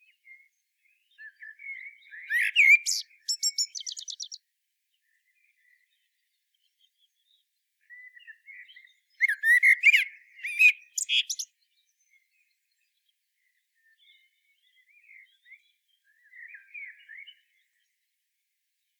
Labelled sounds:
Common Blackbird (Turdus merula)
- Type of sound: song